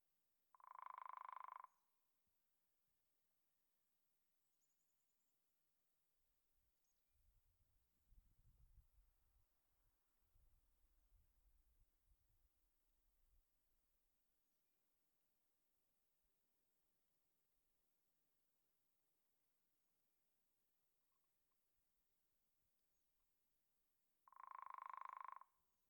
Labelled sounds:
Hairy Woodpecker (Leuconotopicus villosus)
- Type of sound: drumming
- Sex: male
- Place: Québec, Québec, Canada
- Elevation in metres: 200
- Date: 2019-02-20 09:00